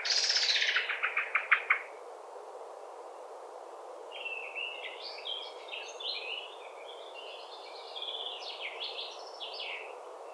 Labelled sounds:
Common Chaffinch (Fringilla coelebs)
- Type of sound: song